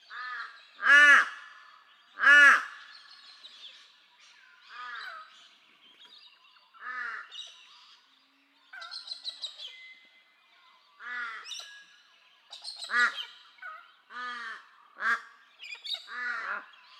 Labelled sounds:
Torresian Crow (Corvus orru)
- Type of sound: call